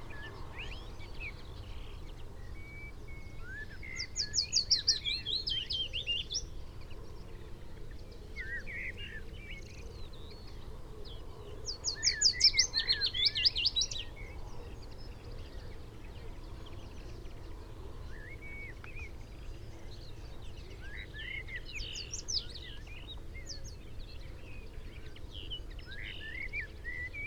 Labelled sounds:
Willow Warbler (Phylloscopus trochilus)
- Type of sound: song